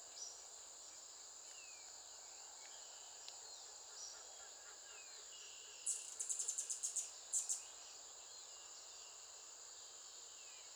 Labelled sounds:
Yellow-headed Amazon (Amazona oratrix)
- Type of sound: call